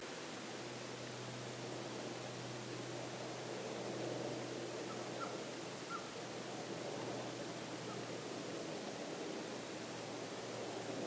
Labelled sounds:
Northern Saw-whet Owl (Aegolius acadicus)
- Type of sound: alarm call
- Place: Trent Lakes (near Buckhorn), Peterborough County, Ontario, Canada
- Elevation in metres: 260
- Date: 2017-01-09 20:30
- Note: This animal responded a couple of times to playback of Northern Saw-whet Owl toot series. It sounded in the field like the 'ksew' call or alarm call of Northern Saw-whet Owl. I thought I should confirm because there are lots of unknow calls in the night and i can't find an exact match